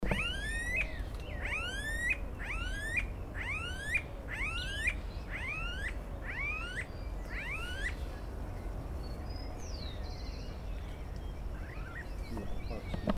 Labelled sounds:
Smooth-billed Ani (Crotophaga ani)
- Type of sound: alarm call
- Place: Costanera Sur Ecological Reserve, Buenos Aires, Argentina
- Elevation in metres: 2
- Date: 2011-11-01